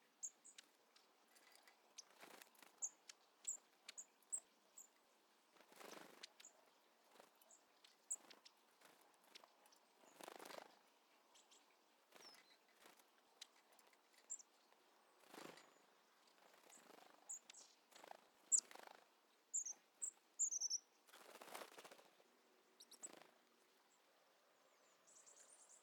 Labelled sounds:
Long-tailed Tit (Aegithalos caudatus)